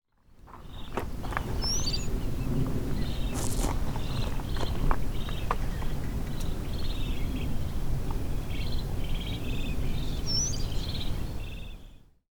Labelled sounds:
Brown-headed Cowbird (Molothrus ater)
- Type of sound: song
- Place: Monte Vista NWR, Rio Grande Co., Colorado, United States
- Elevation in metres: 2300
- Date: 2022-07-22 18:00